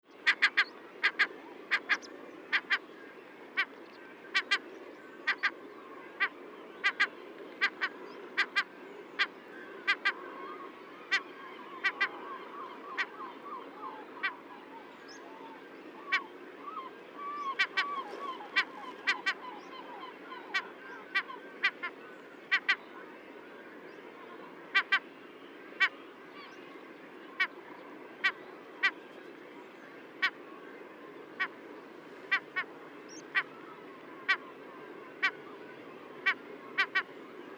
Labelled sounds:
Lesser Black-backed Gull (Larus fuscus)
- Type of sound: alarm call
- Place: Stora Karlsö, Gotland, Sweden
- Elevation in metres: 30
- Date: 2018-07-06 10:06